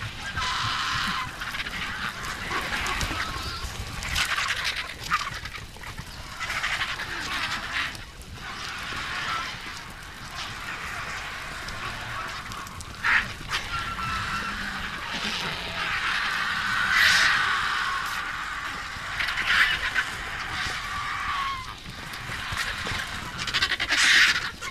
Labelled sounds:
Griffon Vulture (Gyps fulvus)
- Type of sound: call